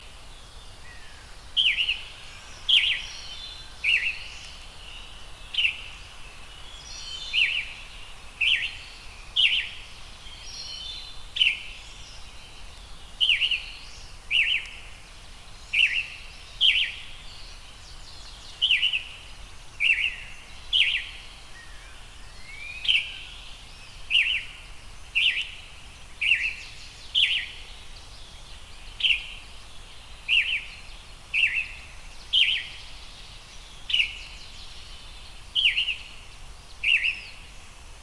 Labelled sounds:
Flame-colored Tanager (Piranga bidentata)
- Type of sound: song
- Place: Lagos de Montebello, Chiapas, Mexico
- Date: 2003-04-12 06:30
- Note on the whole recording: ID certainty 90%. (Archiv. tape 164 side B track 11 seq. B)